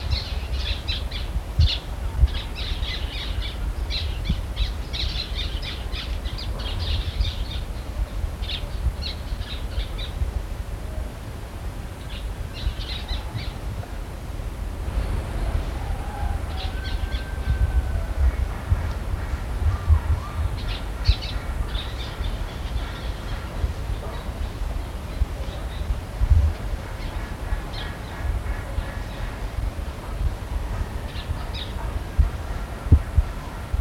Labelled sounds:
Kosrae White-eye (Zosterops cinereus)
- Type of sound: call
- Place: Pacific Tree Lodge, Mangroves, Kosrae, Federated States of Micronesia, Micronesia
- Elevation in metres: 5
- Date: 2008-10-07 15:00